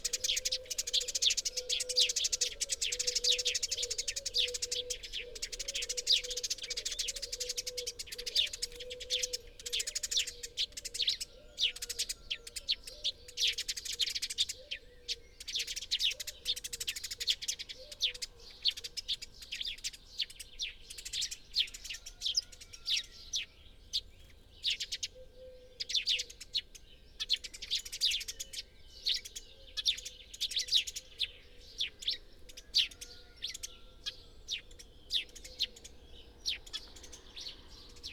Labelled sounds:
Eurasian Tree Sparrow (Passer montanus)
- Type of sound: call
- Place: Ryedale District (near Helperthorpe), North Yorkshire, England, United Kingdom
- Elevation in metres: 80
- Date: 2015-05-07 05:31